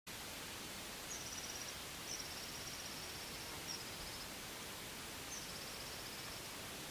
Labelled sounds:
Long-tailed Tit (Aegithalos caudatus)
- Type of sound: call
- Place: observatorio del acebrón, el rocío, huelva, andalucía, Spain
- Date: 2015-10-02